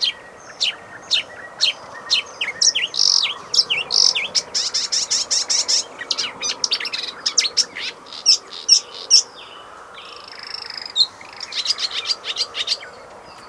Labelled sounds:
Marsh Warbler (Acrocephalus palustris)
- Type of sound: song